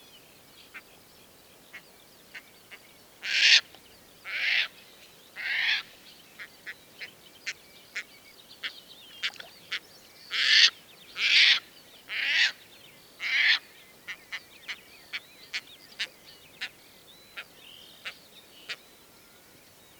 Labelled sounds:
Caspian Tern (Hydroprogne caspia)
- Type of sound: flight call
- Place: Vorpommern-Greifswald (near Mesekenhagen), Mecklenburg-Vorpommern, Germany
- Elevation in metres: 0
- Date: 2021-06-14 20:50
- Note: 6 birds fishing together; there are a rivalry for the best site; Tascam DR-100 MKiii + 40cm parabola; wav: 48 kHz 24 bit; 1m20s; mp3: 320 kbps; no filters used; 20s